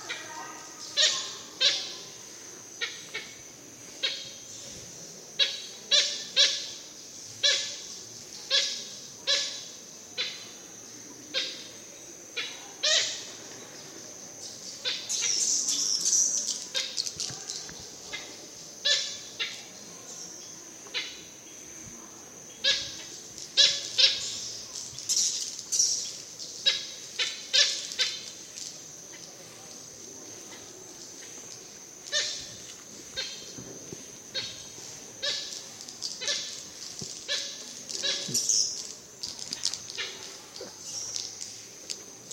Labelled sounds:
Samar Hornbill (Penelopides samarensis)
- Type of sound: call